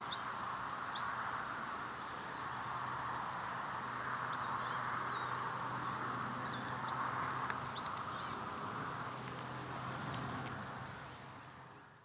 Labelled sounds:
Common Chiffchaff (Phylloscopus collybita)
- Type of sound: call
- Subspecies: collybita
- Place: Challex, Ain, France
- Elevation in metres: 500
- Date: 2013-10-19 09:30
- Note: Many birds here this autumn with an inflected call such as this one